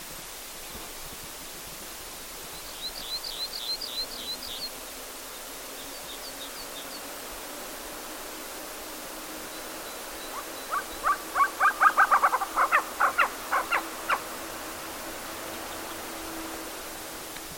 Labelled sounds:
Tibetan Snowcock (Tetraogallus tibetanus)
- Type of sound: song
- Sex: male
- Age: adult
- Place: Balang Shan Pass, Sichuan, China
- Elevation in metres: 4500
- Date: 2016-06-06 11:00